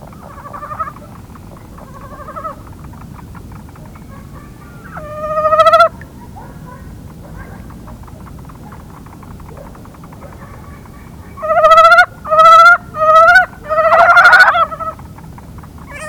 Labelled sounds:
Dybovsky's Frog (Rana dybowskii)
- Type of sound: advertisement call